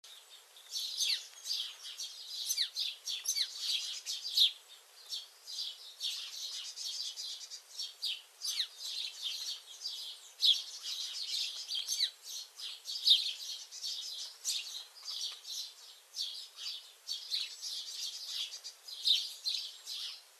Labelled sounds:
House Sparrow (Passer domesticus)
- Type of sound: alarm call, begging call, call, flight call
- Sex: female, male
- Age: juvenile
- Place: cerca del pantano de la minilla, sevilla, andalucía, Spain
- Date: 2016-06-02
- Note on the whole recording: Parte 18 de 31. Una jornada en una colonia de cría de gorrión común ubicada en el puente que cruza un pequeño arroyo en el campo cerca de una explotación de ganado vacuno. Junto a los gorriones se oyen en segundo plano las especies forestales que comparten este hábitat y también el macho residente de ruiseñor común que vive en la orilla del este arroyo. De vez en cuándo algún depredador hace que todas las aves de la zona prorrumpan en llamadas de alarma. Algún mugido esporádico denota la cercanía de las vacas de esta explotación